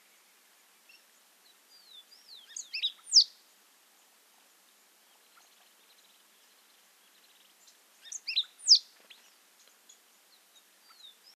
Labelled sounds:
Pampa Finch (Embernagra platensis)
- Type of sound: song